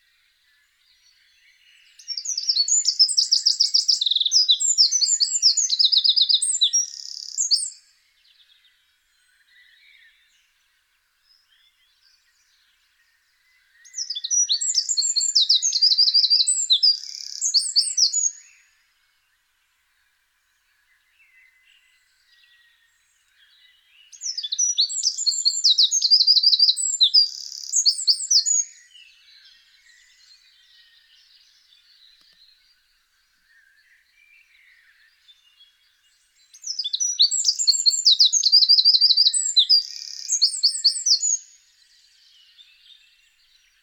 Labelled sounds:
Eurasian Wren (Troglodytes troglodytes)
- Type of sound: song